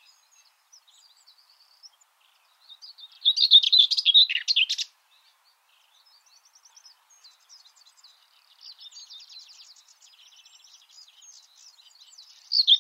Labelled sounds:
Common Whitethroat (Curruca communis)
- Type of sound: song